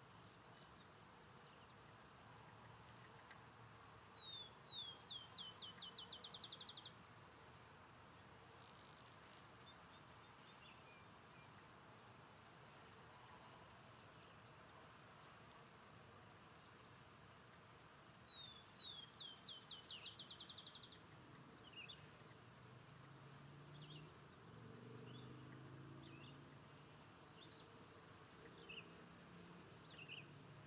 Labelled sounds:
Grasshopper Sparrow (Ammodramus savannarum)